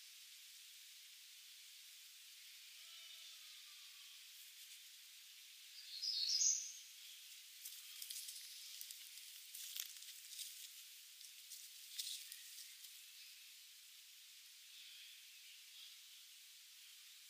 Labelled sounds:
Black-throated Grey Warbler (Setophaga nigrescens)
- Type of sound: song